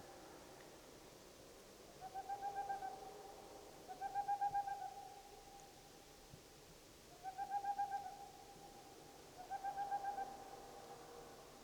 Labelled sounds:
Boreal Owl (Aegolius funereus)
- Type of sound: song